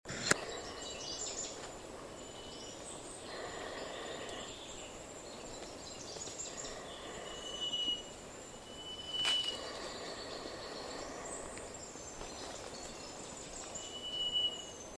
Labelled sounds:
Crossley's Vanga (Mystacornis crossleyi)
- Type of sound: call
- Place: Chez Aroll, Masoala NP, Madagascar
- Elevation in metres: 200
- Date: 2013-11-09 17:30